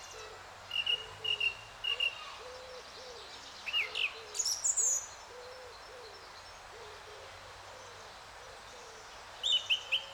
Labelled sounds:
Song Thrush (Turdus philomelos)
- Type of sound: song